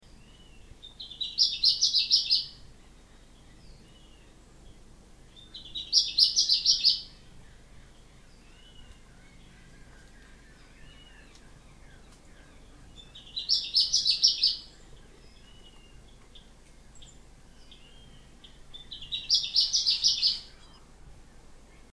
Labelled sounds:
Papuan Scrubwren (Aethomyias papuensis)
- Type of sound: song
- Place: Kumul Lodge, Enga province, Papua New Guinea
- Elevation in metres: 2800
- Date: 2019-07-26 18:30
- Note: Recorded using Wildlife Acoustics SM4 positioned about 1m above ground at edge of forest. Recorded as 16bit 48kHz wav file and converted to variable bit MP3 for upload. Sound normalized to -3dB and low frequency noise attenuated. One click in middle of recording (between song phrases) manually removed using Spectral Layers Pro